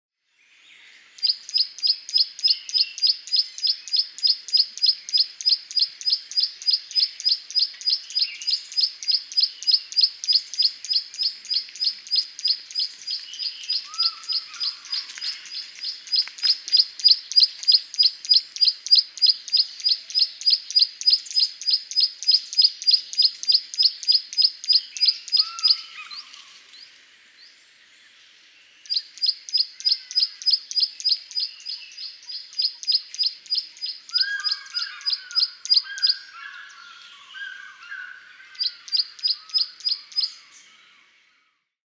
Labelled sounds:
Tawny-flanked Prinia (Prinia subflava)
- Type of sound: song
- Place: Lake Awassa, Ethiopia
- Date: 2015-12-17 10:00